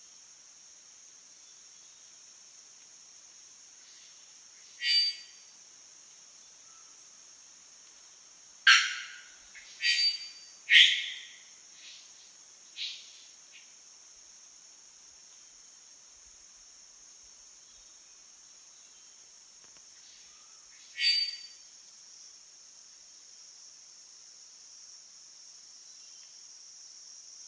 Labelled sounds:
Three-wattled Bellbird (Procnias tricarunculatus)
- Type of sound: song